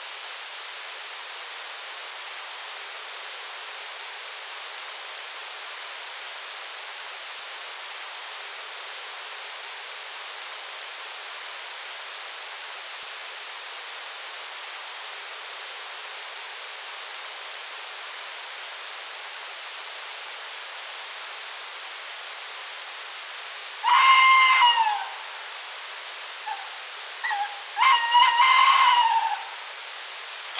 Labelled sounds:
Tawny Owl (Strix aluco)
- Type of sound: song